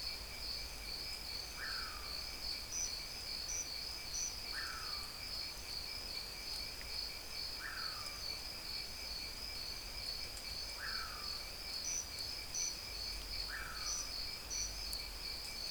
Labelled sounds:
Ocellated Poorwill (Nyctiphrynus ocellatus)
- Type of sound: song